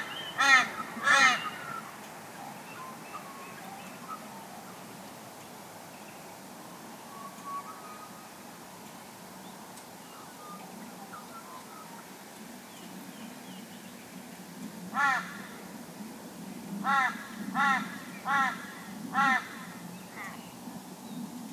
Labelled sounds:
Little Raven (Corvus mellori)
- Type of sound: call